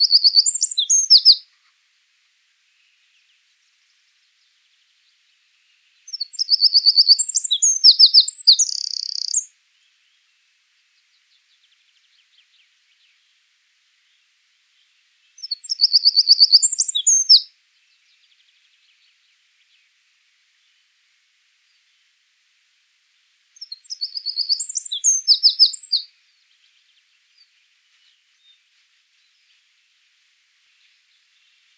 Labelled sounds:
Eurasian Wren (Troglodytes troglodytes)
- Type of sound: song
- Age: adult
- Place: Gmina Łabowa (near Kotów), nowosądecki, Małopolskie, Poland
- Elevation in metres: 800
- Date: 2021-04-01 10:30